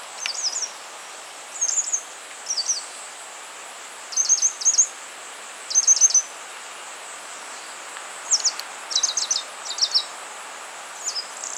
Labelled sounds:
Fire-capped Tit (Cephalopyrus flammiceps)